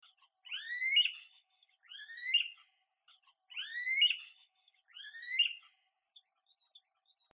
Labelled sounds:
Smooth-billed Ani (Crotophaga ani)
- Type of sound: call
- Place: Finca San Jorge, Morelia/Caquetá, Colombia
- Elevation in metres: 240
- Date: 2020-04-12 16:30